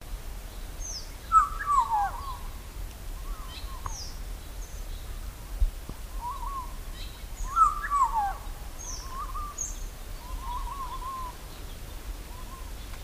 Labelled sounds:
Timor Oriole (Oriolus melanotis)
- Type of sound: song
- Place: Daurendale, Roti island, Nusa Tenggara, Indonesia
- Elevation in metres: 10
- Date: 2009-08-09 08:00
- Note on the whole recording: This recording was previously uploaded on Avocet as AV#8973